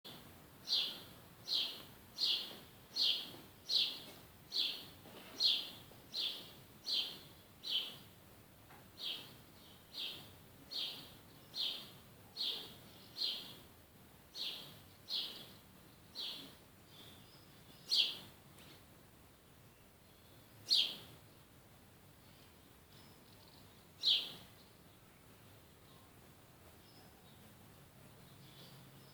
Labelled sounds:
House Sparrow (Passer domesticus)
- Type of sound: call
- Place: san josé de la rinconada, sevilla, andalucía, Spain
- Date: 2014-03-08